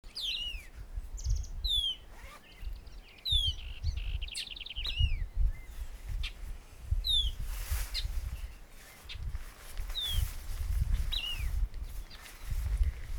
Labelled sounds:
Small-billed Elaenia (Elaenia parvirostris)
- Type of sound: pí eu
- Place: Magdalena, Buenos Aires, Argentina
- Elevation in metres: 10
- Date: 2017-11-11 07:10